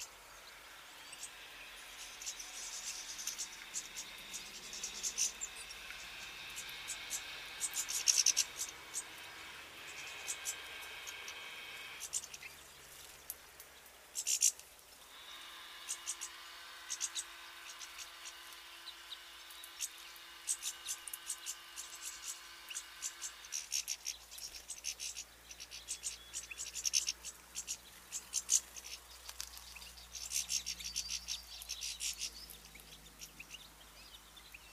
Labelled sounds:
European Goldfinch (Carduelis carduelis)